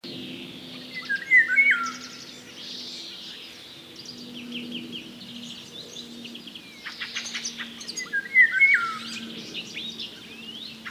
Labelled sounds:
Eurasian Golden Oriole (Oriolus oriolus)
- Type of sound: song
- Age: adult
- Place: Gülpe, village, Germany
- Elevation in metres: 30
- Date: 2021-05-17 14:17